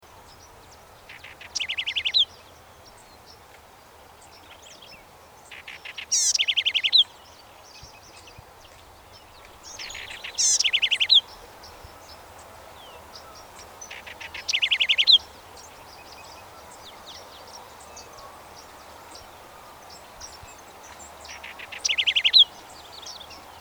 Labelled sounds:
House Wren (Troglodytes aedon)
- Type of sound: song
- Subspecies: tecellatus
- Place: Valle del rio Lluta, XV Region, Chile
- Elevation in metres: 160
- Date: 2015-09-29 09:00